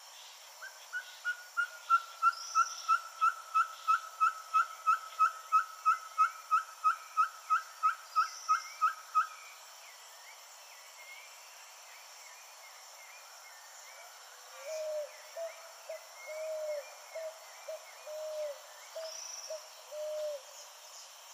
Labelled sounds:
Ferruginous Pygmy Owl (Glaucidium brasilianum)
- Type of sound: song
- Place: Reserva Ecológica de Guapi Açu (REGUA), RJ, Brazil
- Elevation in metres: 30
- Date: 2015-10-31 17:30